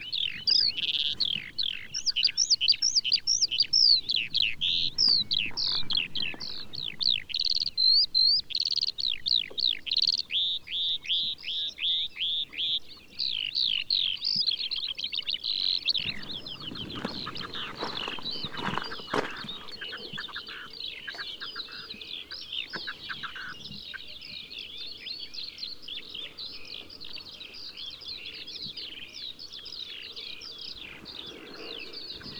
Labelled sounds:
Eurasian Skylark (Alauda arvensis)
- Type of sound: song